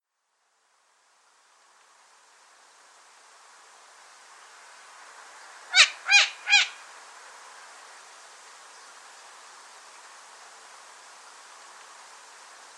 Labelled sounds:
Long-eared Owl (Asio otus)
- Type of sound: alarm call, nocturnal flight call
- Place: Arnhem, Arnhem, Gelderland, Netherlands
- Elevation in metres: 10
- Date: 2019-09-08 01:53
- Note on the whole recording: nice longer call at 0:53 but more distant